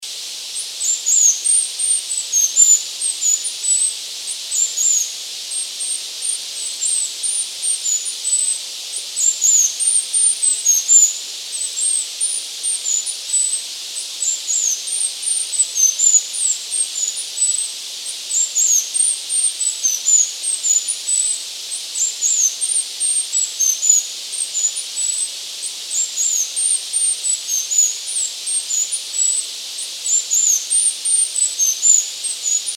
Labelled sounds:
Olive Finch (Arremon castaneiceps)
- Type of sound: song
- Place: Parque Nacional Podocarpus, sector Rio Bombuscaro, Zamora-Chinchipe, Ecuador
- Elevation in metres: 1000
- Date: 2001-09-27 07:00